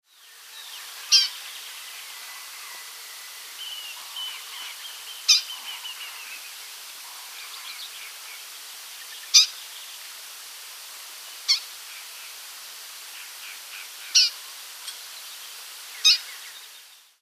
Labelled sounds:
Yellow-billed Cardinal (Paroaria capitata)
- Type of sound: call
- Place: Acambuco, Tartagal, Salta, Argentina
- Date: 2005-09-10